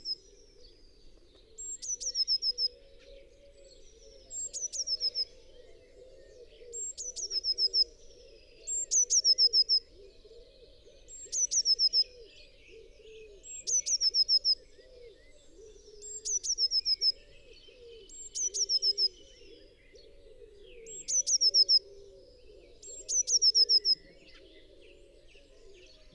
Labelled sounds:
Eurasian Blue Tit (Cyanistes caeruleus)
- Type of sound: song